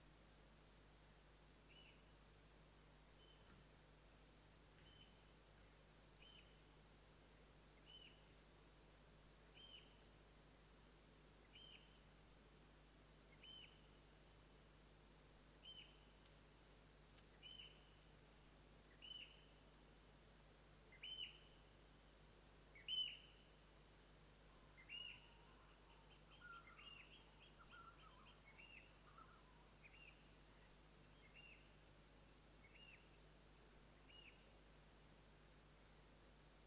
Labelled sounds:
Eurasian Oystercatcher (Haematopus ostralegus)
- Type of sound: nocturnal flight call
- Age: adult
- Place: Rùm, Highland Council, Scotland, United Kingdom
- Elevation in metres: 10
- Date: 2021-04-25 23:58